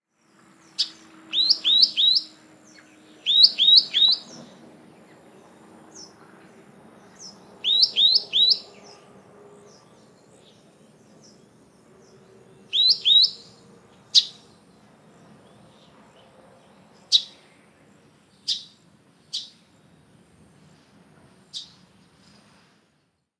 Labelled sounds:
Vanikoro Flycatcher (Myiagra vanikorensis)
- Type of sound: call, song
- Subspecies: rufiventris
- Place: Sabeto Road, Western Division, Fiji
- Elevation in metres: 30
- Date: 2017-04-27 07:00